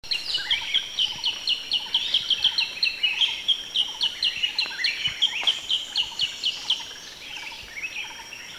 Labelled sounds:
Black-headed Bulbul (Brachypodius melanocephalos)
- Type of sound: song
- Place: Kaeng Krachan National Park, KM 7-12, Phetchaburi, Thailand
- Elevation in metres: 340
- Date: 2014-03-15 07:00
- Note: Two birds at edge of road below Ban Krang at km 9